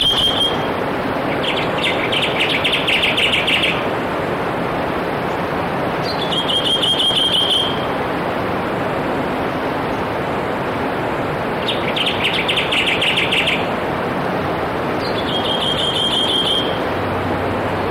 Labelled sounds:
Slaty Robin (Peneothello cyanus)
- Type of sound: song
- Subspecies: atricapilla
- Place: Tembagapura, Freeport, Papua, Indonesia
- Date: 2002-04-16 06:30